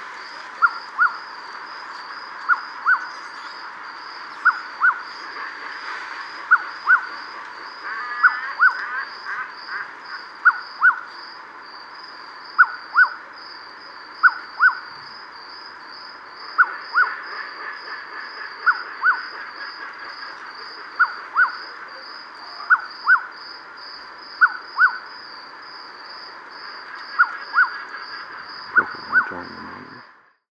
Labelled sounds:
Freckled Nightjar (Caprimulgus tristigma)
- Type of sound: song